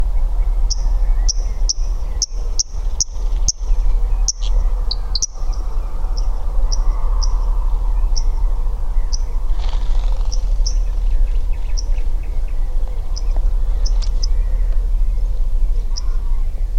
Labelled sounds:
Corn Bunting (Emberiza calandra)
- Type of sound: call
- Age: adult
- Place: Råbäcken, Gräsgård, Sweden
- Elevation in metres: 10
- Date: 2023-05-24 15:20